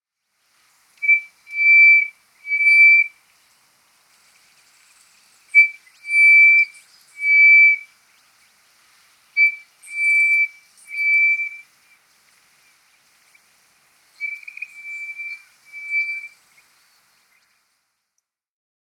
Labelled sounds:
Little Grassbird (Poodytes gramineus)
- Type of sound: song
- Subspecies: goulburni
- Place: Kooragang, New South Wales, Australia
- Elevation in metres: 0
- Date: 2015-10-18 16:30
- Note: Significant noise reduction applied to reduce noisy wind/background sounds